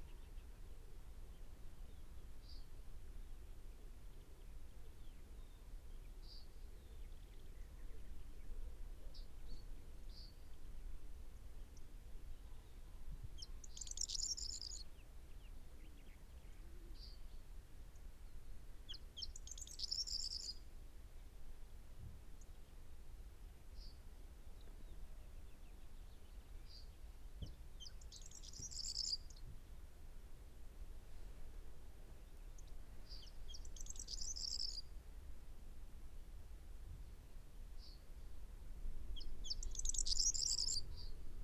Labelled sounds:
Corn Bunting (Emberiza calandra)
- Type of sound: song